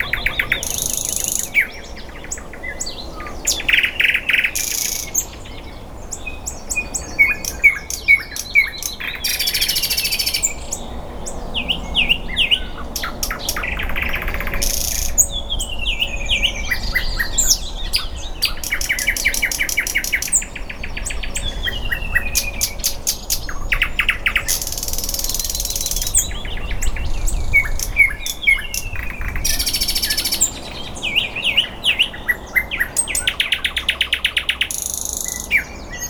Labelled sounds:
Thrush Nightingale (Luscinia luscinia)
- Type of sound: song